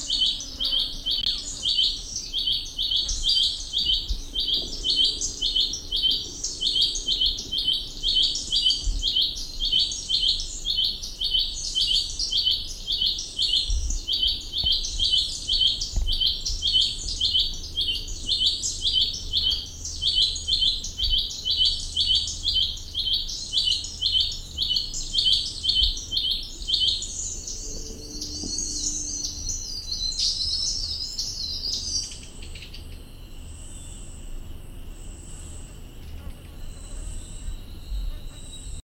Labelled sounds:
Giant White-eye (Megazosterops palauensis)
- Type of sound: song